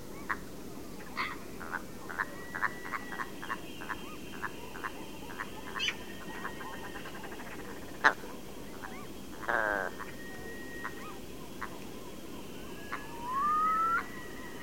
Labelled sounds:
Willow Ptarmigan (Lagopus lagopus)
- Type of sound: song